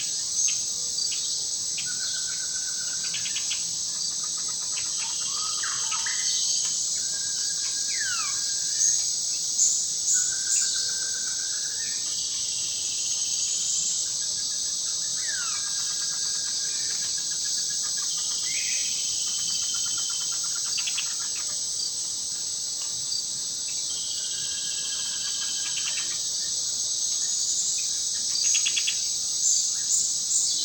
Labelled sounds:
Fasciated Antshrike (Cymbilaimus lineatus)